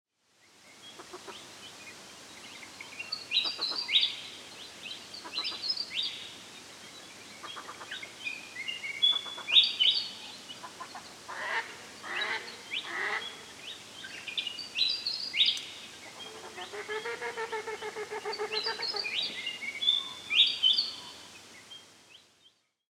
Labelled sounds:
Grey Teal (Anas gracilis)
- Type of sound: call
- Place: Mount Wood Homestead area, Sturt NP, New South Wales, Australia
- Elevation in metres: 130
- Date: 2020-08-29 01:30